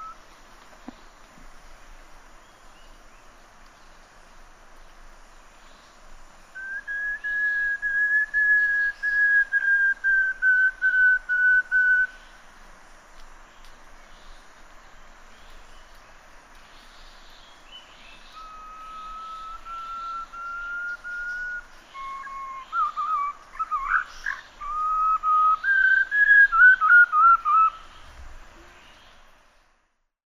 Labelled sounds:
Blue-shouldered Robin-Chat (Cossypha cyanocampter)
- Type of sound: song